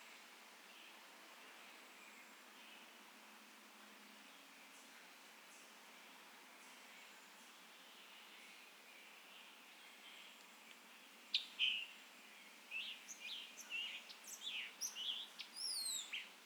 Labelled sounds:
Scarlet Tanager (Piranga olivacea)